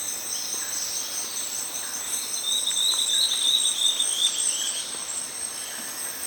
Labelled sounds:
Spotted Antbird (Hylophylax naevioides)
- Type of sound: song
- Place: Pipeline road, Panama
- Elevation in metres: 60
- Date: 2018-03-24 14:25
- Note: Recording unmodified